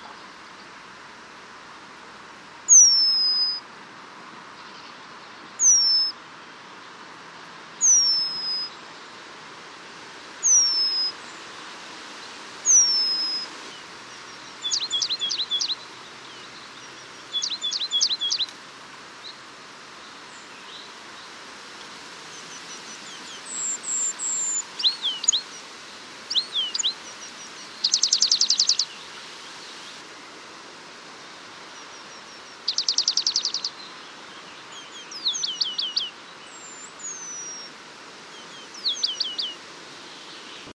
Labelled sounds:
Eurasian Penduline Tit (Remiz pendulinus)